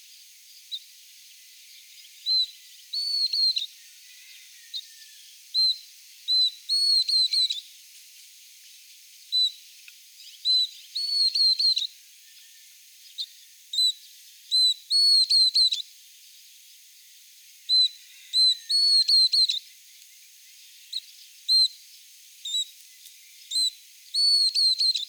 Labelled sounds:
Northern Beardless Tyrannulet (Camptostoma imberbe)
- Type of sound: song